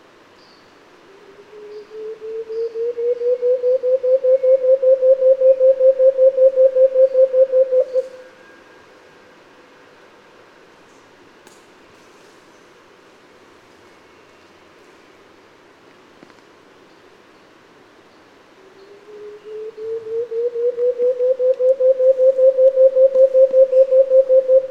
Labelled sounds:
Chestnut-throated Huet-huet (Pteroptochos castaneus)
- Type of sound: song